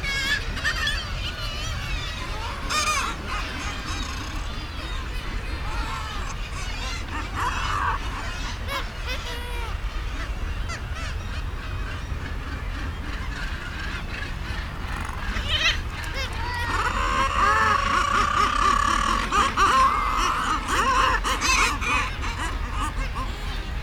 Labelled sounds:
Common Murre (Uria aalge)
- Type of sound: call